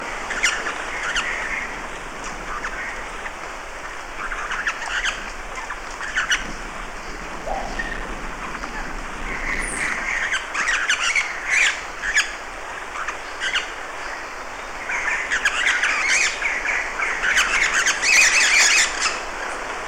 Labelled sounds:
Blood-eared Parakeet (Pyrrhura hoematotis)
- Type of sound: call
- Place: Yacambu NP, Lara, Venezuela
- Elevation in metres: 1300
- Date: 1997-03-08 09:00
- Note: ID certainty 100%. (Archiv. tape 54 side A track 17 seq. A)